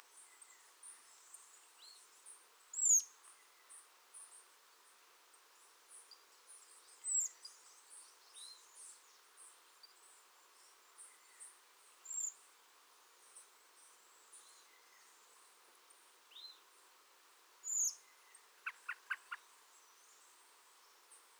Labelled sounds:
Great Thrush (Turdus fuscater)
- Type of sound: call, subsong
- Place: Chuspipata, La Paz, Bolivia
- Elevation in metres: 3000
- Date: 2023-12-18 07:02